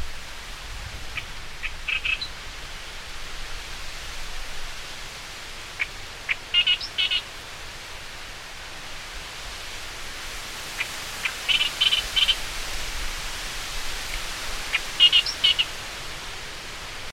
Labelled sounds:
Clamorous Reed Warbler (Acrocephalus stentoreus)
- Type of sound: song